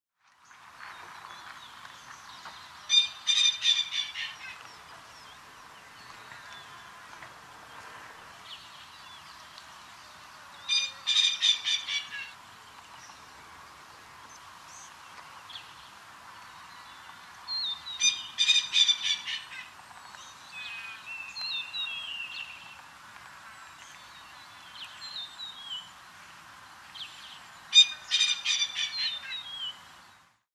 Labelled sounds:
Coqui Francolin (Campocolinus coqui)
- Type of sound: call
- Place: Polokwane Game Reserve, Polokwane, Limpopo, South Africa
- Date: 2013-02-04 08:00